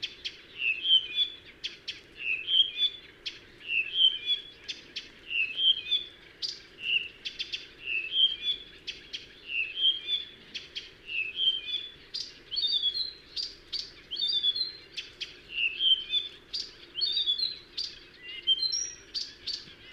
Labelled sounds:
Blyth's Reed Warbler (Acrocephalus dumetorum)
- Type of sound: song